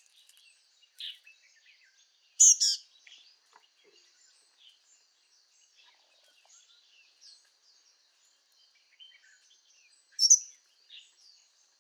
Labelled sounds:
White-bellied Erpornis (Erpornis zantholeuca)
- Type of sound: call